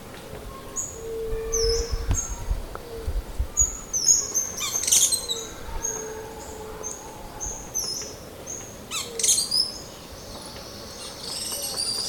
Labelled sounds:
Crested Becard (Pachyramphus validus)
- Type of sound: call